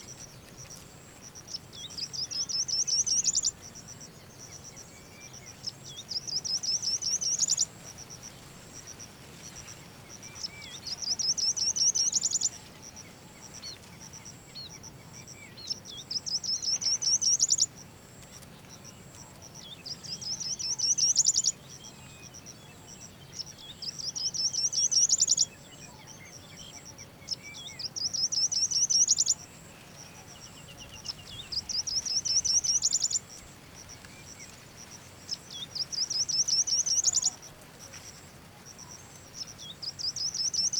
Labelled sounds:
Grey-breasted Prinia (Prinia hodgsonii)
- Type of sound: song
- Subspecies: erro
- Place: Mae Hia fields, Chiang Mai, Thailand
- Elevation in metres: 340
- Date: 2018-06-21 12:55